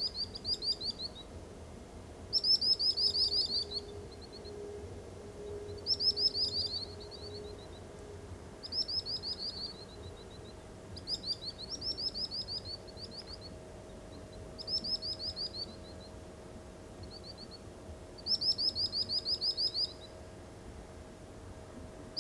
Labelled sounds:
Common Sandpiper (Actitis hypoleucos)
- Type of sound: call